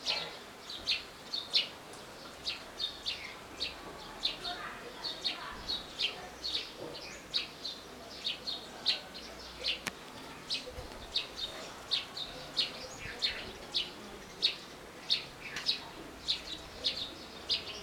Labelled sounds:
Eurasian Tree Sparrow (Passer montanus)
- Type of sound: song
- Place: Radha Madhav Leikai, Ningthoukhong, Manipur, India
- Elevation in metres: 800
- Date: 2024-02-19 10:00